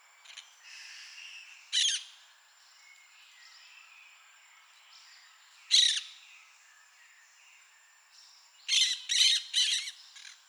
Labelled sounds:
Orange-fronted Parakeet (Eupsittula canicularis)
- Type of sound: call